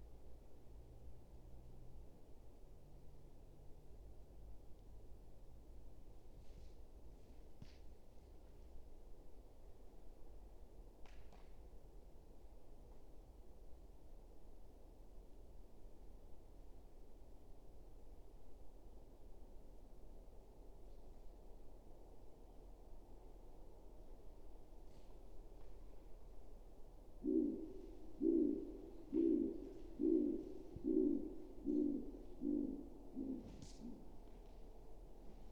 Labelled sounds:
Great Grey Owl (Strix nebulosa)
- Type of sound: song